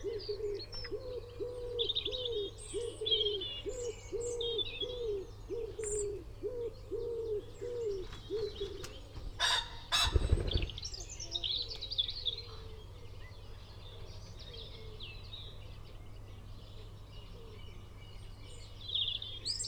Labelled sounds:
European Robin (Erithacus rubecula)
- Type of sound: song